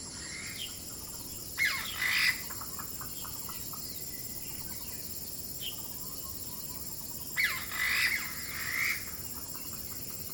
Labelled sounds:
Taiwan Bamboo Partridge (Bambusicola sonorivox)
- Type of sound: call
- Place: Taiwan, Tainan City
- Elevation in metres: 40
- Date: 2012-07-05 06:36